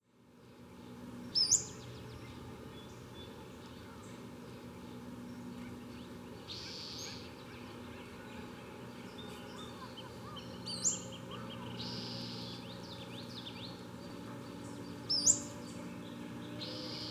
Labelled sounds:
Pacific-slope Flycatcher (Empidonax difficilis)
- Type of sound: call
- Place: Santa Barbara, California, Botanical Gardens, United States
- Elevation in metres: 220
- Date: 2018-04-23 10:03